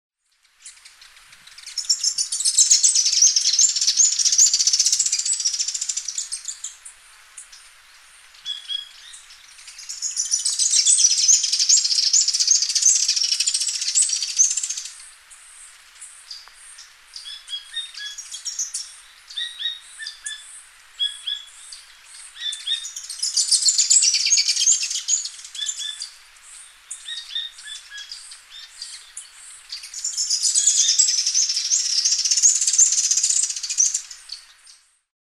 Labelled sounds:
Superciliaried Hemispingus (Thlypopsis superciliaris)
- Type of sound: duet
- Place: Dinira National Park, Lara, Venezuela
- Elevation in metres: 2400
- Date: 2000-07-23 09:00
- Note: ID certainty 90%. (Archiv. tape 111 side B track 38 seq. A)